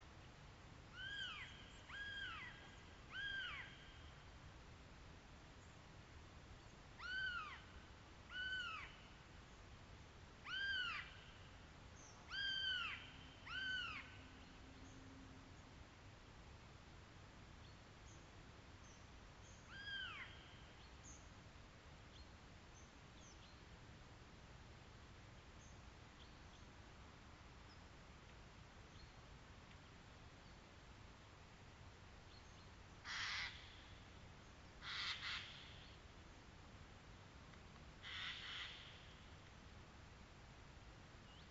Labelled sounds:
Eurasian Jay (Garrulus glandarius)
- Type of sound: call
- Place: Urzhumskoye lesnichestvo, Zvenigovsky District, Mari El Republic, Russian Federation
- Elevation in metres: 70
- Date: 2013-08-24 09:00